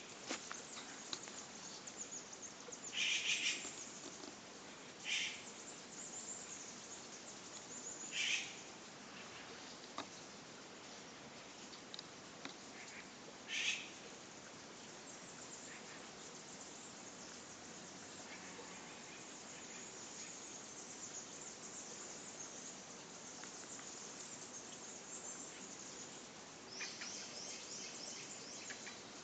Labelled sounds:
Northern Mountain Cacique (Cacicus leucoramphus)
- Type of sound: call
- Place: Quebrada la Vieja, Bogotá, Colombia
- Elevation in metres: 2800
- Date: 2016-02-24 08:30
- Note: Bandada de siete individuos forrajeando entre Chusquea y Eucaliptus, luego entraron a una cascada de la quebrada y comenzaron a bañarse, los niveles del agua eran bajos. Grabación obtenida en el marco de la salida a la Quebrada la Vieja entre UPN-O y Aves-tamiento en Humedales